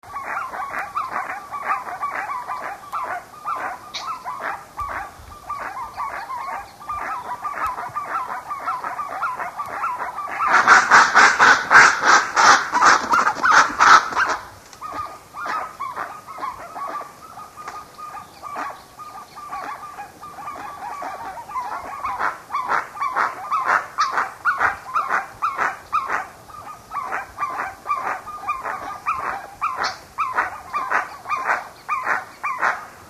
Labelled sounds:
Andean Guan (Penelope montagnii)
- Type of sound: alarm call
- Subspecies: sclateri
- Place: Cochabamba: 1 km NE Saila Pata, Ayopaya range, Bolivia
- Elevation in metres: 3200
- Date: 1997-10-13 5:40
- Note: Ref: NK CLXIIB 361-391, -410, -433